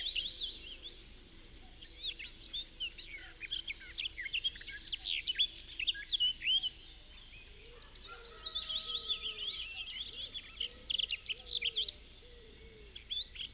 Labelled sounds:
Garden Warbler (Sylvia borin)
- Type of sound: song